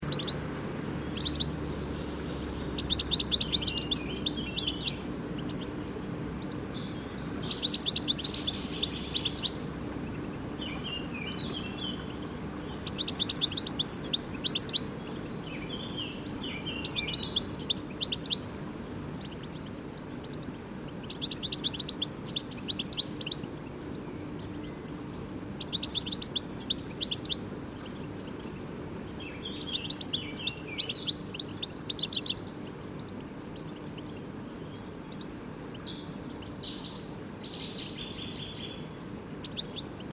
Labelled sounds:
European Goldfinch (Carduelis carduelis)
- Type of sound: song
- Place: Esparreguera, riu Llobregat, Catalonia, Spain
- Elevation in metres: 70
- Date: 2017-04-12 10:00